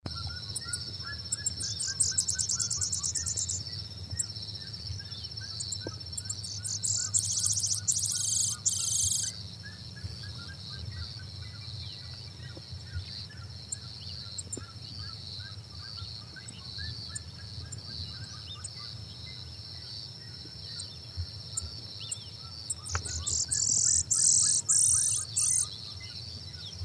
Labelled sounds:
Grassland Yellow Finch (Sicalis luteola)
- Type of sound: call, song
- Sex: male
- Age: adult
- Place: Patrocínio, Minas Gerais State, Brazil
- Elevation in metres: 950
- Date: 2022-12-06 09:00